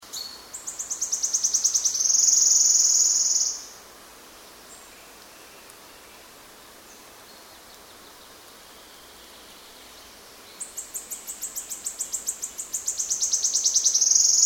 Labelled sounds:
Wood Warbler (Phylloscopus sibilatrix)
- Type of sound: song
- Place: Vouillé, Vienne, Poitou-Charentes, France
- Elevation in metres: 160
- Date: 2015-05-08 17:00
- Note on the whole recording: Mixed forest (here mostly beach). The 2 songs (piping-song and trill-song) by an unmated male